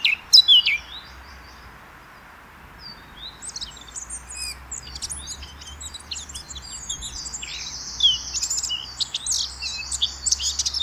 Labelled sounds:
Eurasian Blackcap (Sylvia atricapilla)
- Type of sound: song